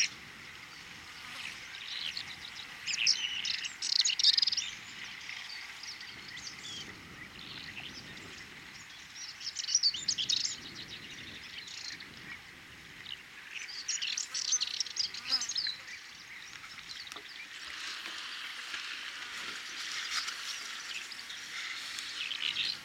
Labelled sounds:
Calandra Lark (Melanocorypha calandra)
- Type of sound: flight call